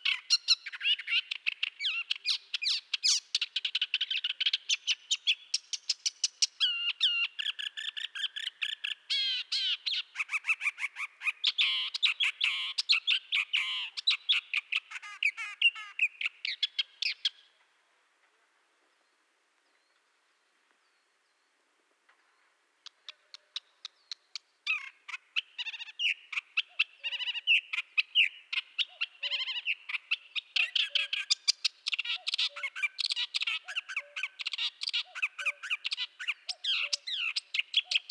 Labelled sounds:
Thick-billed Warbler (Arundinax aedon)
- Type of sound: song